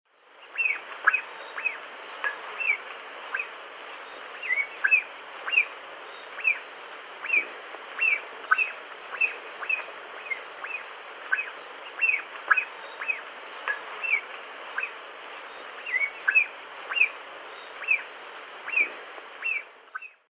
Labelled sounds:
Blue-throated Piping Guan (Pipile cumanensis)
- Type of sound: call
- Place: Orellana: 'Yuturi Lodge', s-bank Río Napo, Ecuador
- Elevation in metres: 220